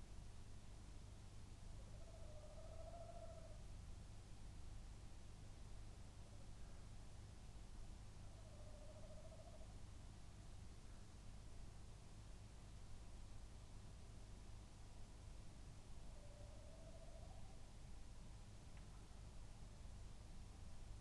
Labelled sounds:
Tawny Owl (Strix aluco)
- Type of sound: call